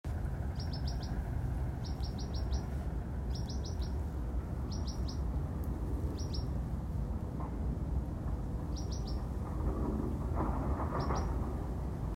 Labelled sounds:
Fork-tailed Sunbird (Aethopyga christinae)
- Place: Hong Kong, Southern District, Hong Kong Island, China
- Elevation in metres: 240
- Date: 2021-12-01 15:00
- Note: Audio not edited. Recorded at secondary woodland